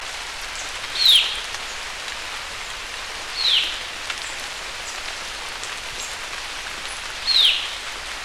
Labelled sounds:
Turquoise Jay (Cyanolyca turcosa)
- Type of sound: call
- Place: Bellavista, Pichincha, Ecuador
- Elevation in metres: 2250
- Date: 2006-02-24 16:00